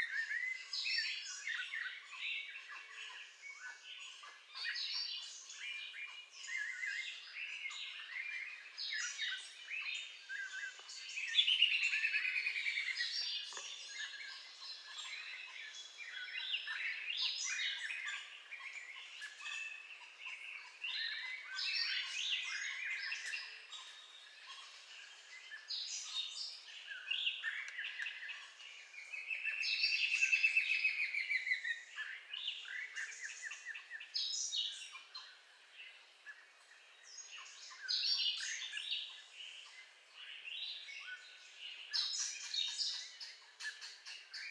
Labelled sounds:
Ivory-billed Woodcreeper (Xiphorhynchus flavigaster)
- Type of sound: song